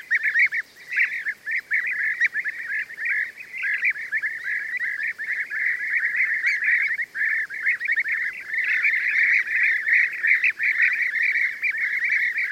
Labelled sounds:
European Bee-eater (Merops apiaster)
- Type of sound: flight call